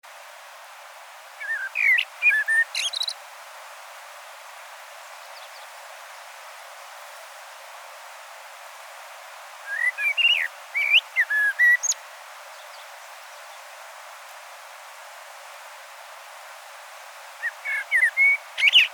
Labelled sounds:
Common Blackbird (Turdus merula)
- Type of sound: song
- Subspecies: intermedius
- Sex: male
- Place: Zhabagly, Tulkibas, South Kazakhstan, Kazakhstan
- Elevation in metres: 1900
- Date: 2014-05-14 10:00